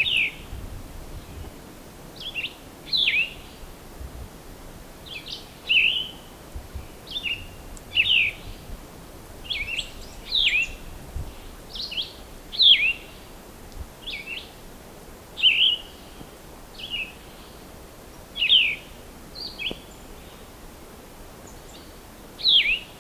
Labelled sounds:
Yellow-throated Vireo (Vireo flavifrons)
- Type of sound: song